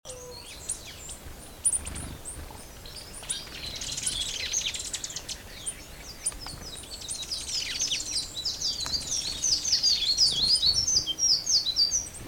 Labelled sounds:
Golden-fronted Whitestart (Myioborus ornatus)